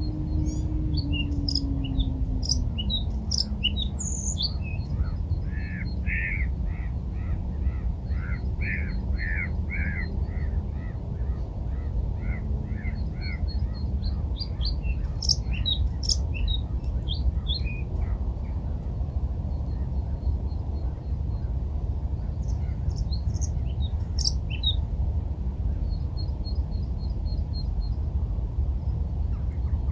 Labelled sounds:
Bluethroat (Luscinia svecica)
- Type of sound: song